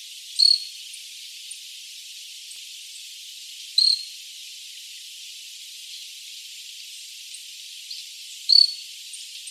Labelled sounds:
Short-tailed Pygmy Tyrant (Myiornis ecaudatus)
- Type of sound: call
- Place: Cristalino Jungle Lodge, MT, Brazil
- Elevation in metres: 260
- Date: 2017-10-15 08:30